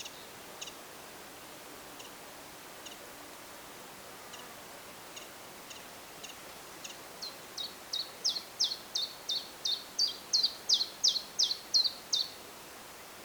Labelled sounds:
Common Chiffchaff (Phylloscopus collybita)
- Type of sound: song